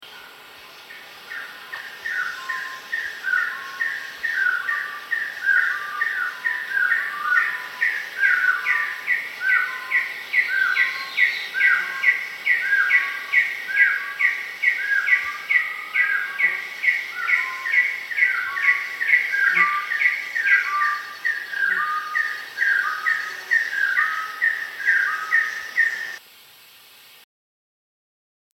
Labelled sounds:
Bar-backed Partridge (Arborophila brunneopectus)
- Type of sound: song
- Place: Tuyen Lam, Vietnam